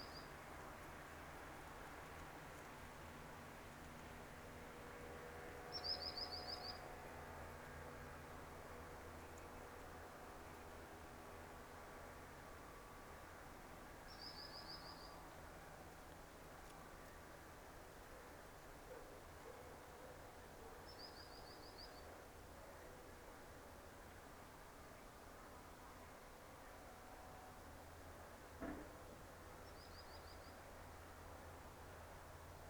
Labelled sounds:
Common Sandpiper (Actitis hypoleucos)
- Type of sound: nocturnal flight call